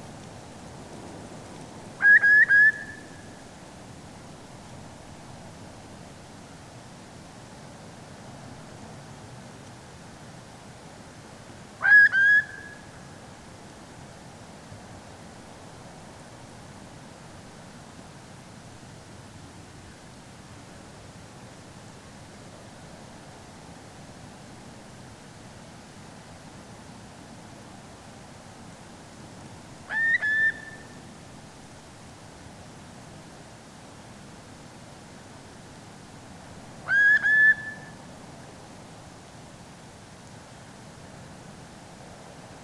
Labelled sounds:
Eurasian Curlew (Numenius arquata)
- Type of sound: nocturnal flight call